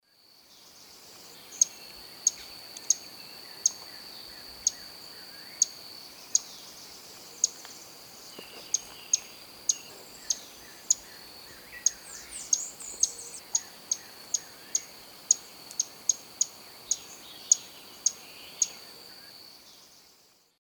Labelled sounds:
Tropical Parula (Setophaga pitiayumi)
- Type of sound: call
- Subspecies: pacifica
- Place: Loja: Macará-Zapotillo road, Ecuador
- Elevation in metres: 600